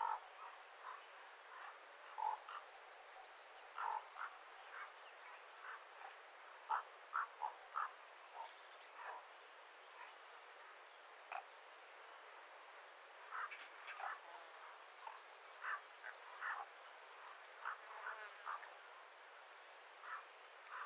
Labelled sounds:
Yellowhammer (Emberiza citrinella)
- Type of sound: song